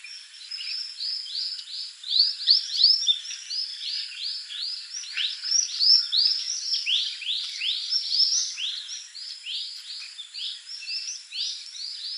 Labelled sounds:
Scarlet Minivet (Pericrocotus speciosus)
- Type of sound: song